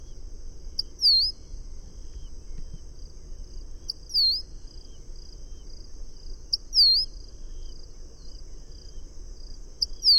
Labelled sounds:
Spot-tailed Nightjar (Hydropsalis maculicaudus)
- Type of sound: song
- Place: Minatitlan, refineria de SAnta Alejandrina, Veracruz, Mexico
- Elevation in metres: 40
- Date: 2016-04-06 06:00